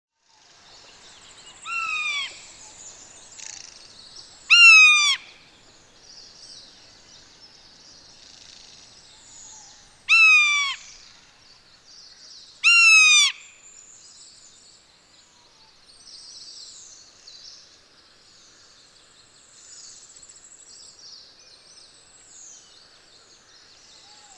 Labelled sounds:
Himalayan Buzzard (Buteo refectus)
- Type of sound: call
- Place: Lokat Bangus (Little Bangus Valley), Jammu and Kashmir, India
- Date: 2019-06-28 5:58